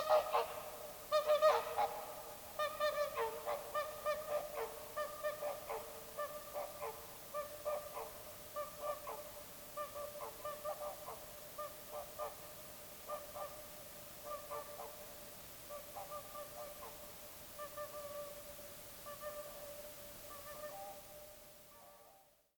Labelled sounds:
Whooper Swan (Cygnus cygnus)